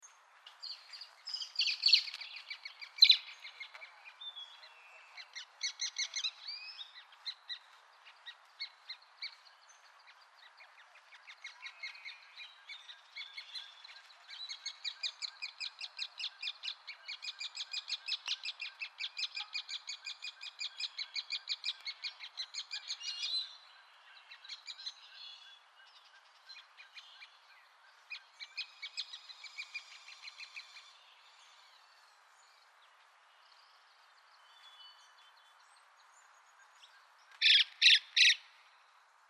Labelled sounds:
Social Flycatcher (Myiozetetes similis)
- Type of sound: call
- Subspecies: hesperis
- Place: Parque Ecologico Metropolitano, Tepic, Nayarit, Mexico
- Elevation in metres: 900
- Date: 2019-04-25 07:07
- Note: soft chattering and regular calls at the end of multiple birds